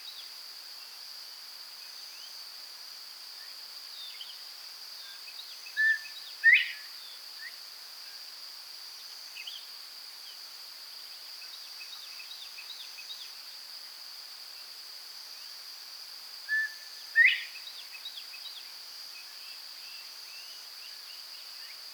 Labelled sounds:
Northern Bobwhite (Colinus virginianus)
- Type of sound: song